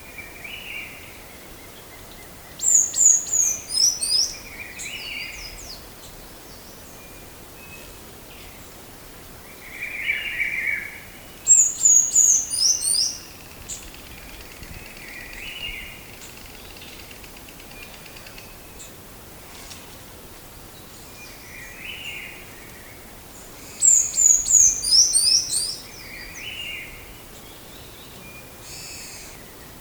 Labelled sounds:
Chestnut-headed Tanager (Thlypopsis pyrrhocoma)
- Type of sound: song